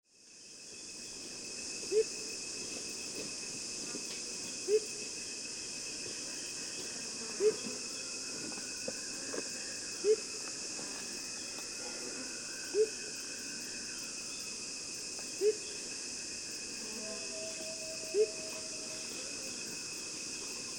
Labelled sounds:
Yellow-billed Barbet (Trachyphonus purpuratus)
- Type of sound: song
- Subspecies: goffinii
- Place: Atewa Range, Ghana
- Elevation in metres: 800
- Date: 2017-11-12 15:47